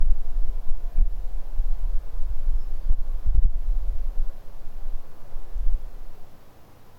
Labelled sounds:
Common Sandpiper (Actitis hypoleucos)
- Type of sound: nocturnal flight call
- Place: Clevedon, North Somerset, England, United Kingdom
- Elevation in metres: 10
- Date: 2020-07-12 02:04